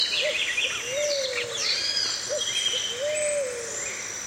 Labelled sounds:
Pale-vented Pigeon (Patagioenas cayennensis)
- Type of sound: song
- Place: Macouria, Pointe liberté, French Guiana
- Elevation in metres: 10
- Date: 2023-02-19 07:30